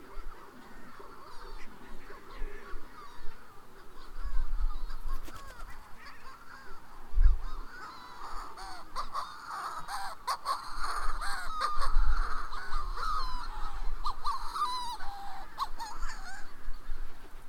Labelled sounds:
Manx Shearwater (Puffinus puffinus)
- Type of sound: call, flight call, nocturnal flight call
- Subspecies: puffinus
- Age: adult
- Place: Isle of Rum, Scotland, United Kingdom
- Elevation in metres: 650
- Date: 2020-07-24 00:15
- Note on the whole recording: Flight calls of birds returning to the colony at night. Probably some calls from within nearby burrows. Some faint human conversation in the background